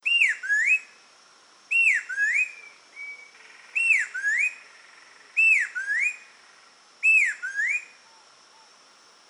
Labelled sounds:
Yellow-billed Cacique (Amblycercus holosericeus)
- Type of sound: song
- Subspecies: holosericeus
- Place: Reserva Natural Estatal Arroyo Moreno, Mexico
- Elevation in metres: 20
- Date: 2019-01-18 09:00
- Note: La segunda ave realiza un reclamo mientras la otra canta. Amplificado 3bd y filtro HP